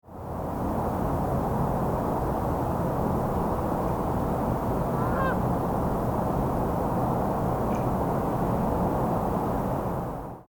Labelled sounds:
Canada Goose (Branta canadensis)
- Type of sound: nocturnal flight call
- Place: Helsinki, Helsinki, Uusimaa, Finland
- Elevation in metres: 40
- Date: 2020-03-08 21:59